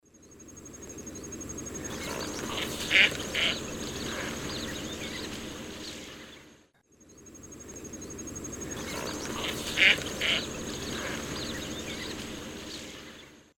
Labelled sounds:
White-cheeked Pintail (Anas bahamensis)
- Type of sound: call, flight call
- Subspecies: rubrirostris
- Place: El Oro: 4 km N of Santa Rosa, Ecuador
- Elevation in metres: 80